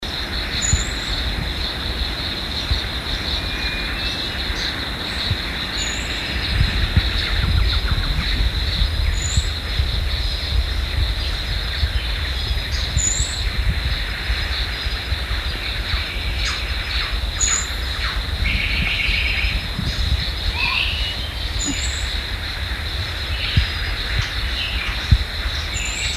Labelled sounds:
Mottled Flowerpecker (Dicaeum tristrami)
- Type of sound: call
- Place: Baranaigasi Ridge, Makira, Solomon Islands
- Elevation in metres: 900
- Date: 2006-11-30 05:55
- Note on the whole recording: Not seen. Tape ref. B 139-150